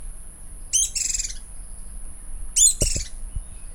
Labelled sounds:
Slaty-capped Flycatcher (Leptopogon superciliaris)
- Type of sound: song
- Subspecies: superciliaris
- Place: Santa Rosa de Osos, Antioquia, Colombia
- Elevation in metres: 1100
- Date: 2022-12-30 11:30
- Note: Patch of trees border, 4-6 meters from ground, sunny weather